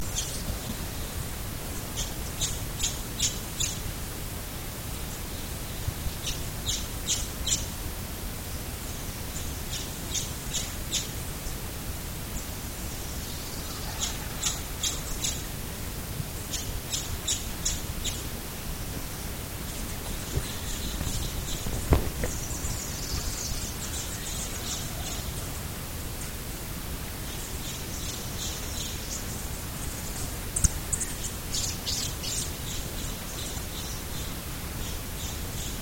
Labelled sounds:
Streak-capped Treehunter (Thripadectes virgaticeps)
- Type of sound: song
- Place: Y de Mindo, Mindo, Pichincha, Ecuador
- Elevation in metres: 1000
- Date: 2012-03-16